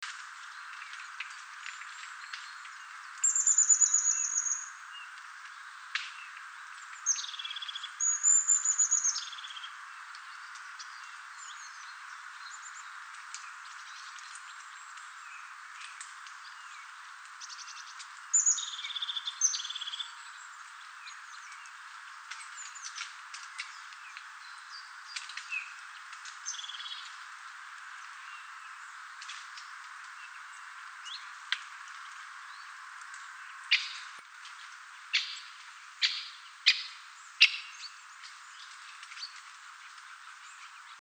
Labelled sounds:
European Crested Tit (Lophophanes cristatus)
- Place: Augsburg, Haunstetten-Ost, Siebentischwald, Germany
- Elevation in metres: 500
- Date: 2016-09-24 10:30